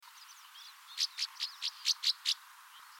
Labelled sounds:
Northern Rough-winged Swallow (Stelgidopteryx serripennis)
- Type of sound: call, flight call
- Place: Canoe Reach, Kinbasket Lake, British Columbia, Canada
- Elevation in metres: 750
- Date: 2014-06-12 10:00